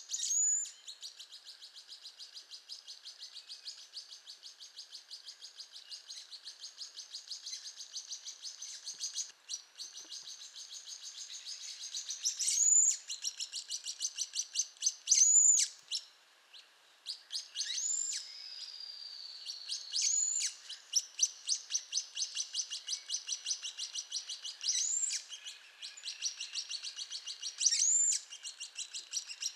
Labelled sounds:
Sulphur-bellied Flycatcher (Myiodynastes luteiventris)
- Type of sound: call